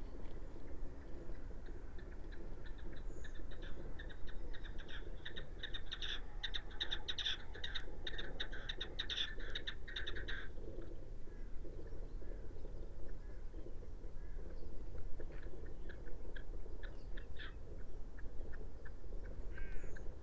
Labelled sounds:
Red-legged Partridge (Alectoris rufa)
- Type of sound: call